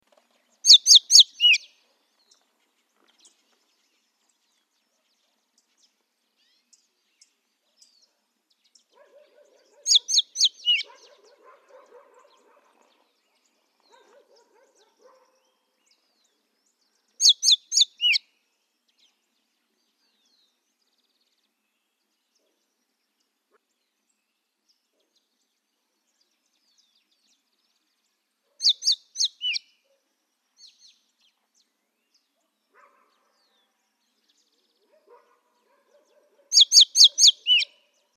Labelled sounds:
Chiguanco Thrush (Turdus chiguanco)
- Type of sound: call?
- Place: Ondores, Junin, Peru
- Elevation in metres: 4100
- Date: 2009-11-19 06:00